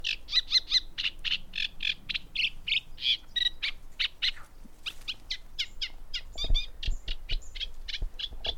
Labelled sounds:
Eurasian Reed Warbler (Acrocephalus scirpaceus)
- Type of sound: song
- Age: adult
- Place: Arrondissement de Rochefort (near Saint-Denis-d'Oléron), Charente-Maritime, Nouvelle-Aquitaine, France
- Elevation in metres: 0
- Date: 2022-07-01 09:00